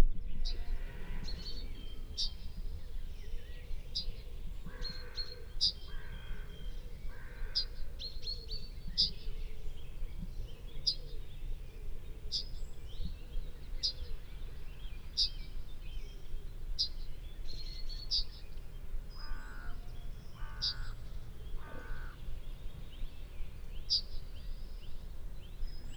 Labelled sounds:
Yellowhammer (Emberiza citrinella)
- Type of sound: call
- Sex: male
- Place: Arrondissement de Bastogne (near Gouvy), Luxembourg, Région Wallonne, Belgium
- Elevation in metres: 440
- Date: 2023-05-08 08:00